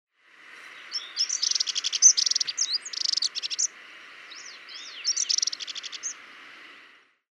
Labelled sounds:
Rufous-breasted Accentor (Prunella strophiata)
- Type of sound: song
- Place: Beishan National Forest Park, Qinghai, China
- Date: 2019-07-06 09:00